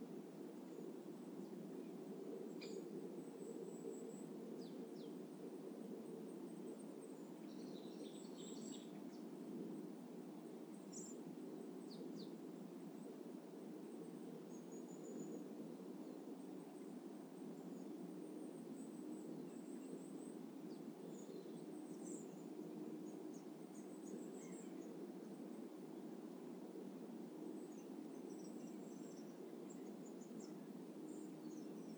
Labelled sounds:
Marsh Tit (Poecile palustris)